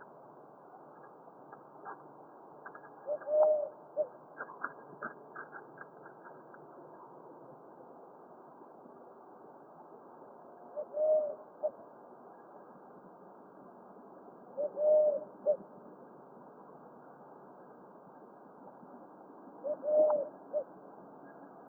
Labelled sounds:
Eurasian Collared Dove (Streptopelia decaocto)
- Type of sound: song